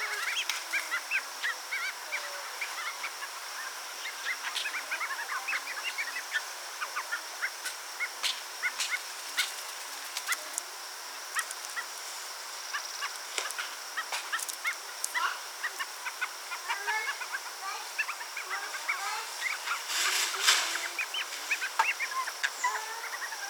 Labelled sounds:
Canada Jay (Perisoreus canadensis)